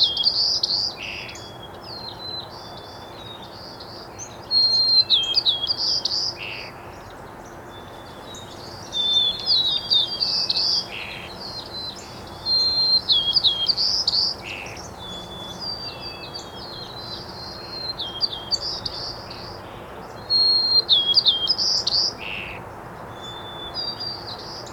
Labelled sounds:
White-crowned Sparrow (Zonotrichia leucophrys)
- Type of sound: song